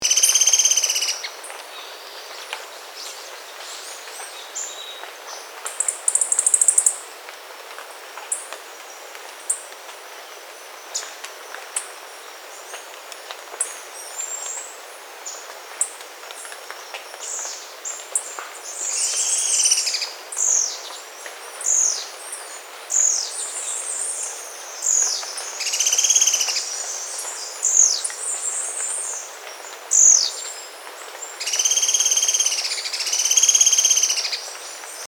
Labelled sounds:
Moss-backed Tanager (Bangsia edwardsi)
- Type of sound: song?
- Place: Cristal, Esmeraldas, Ecuador
- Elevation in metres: 1600
- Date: 2008-01-19 09:40
- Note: from a single bird part of a large mixed species flock